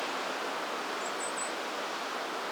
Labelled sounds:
Goldcrest (Regulus regulus)
- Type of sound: call, flight call, nocturnal flight call
- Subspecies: regulus
- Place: Knott End-on-Sea, Fylde, Lancashire, England, United Kingdom
- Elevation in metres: 0
- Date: 2021-03-30 00:51